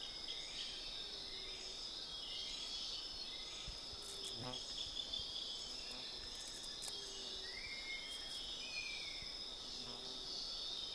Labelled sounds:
Ruddy Quail-Dove (Geotrygon montana)
- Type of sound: call
- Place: TCU Research Station, Costa Rica
- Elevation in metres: 700
- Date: 2011-05-21 06:00
- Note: primary forest, unseen, deep soft coo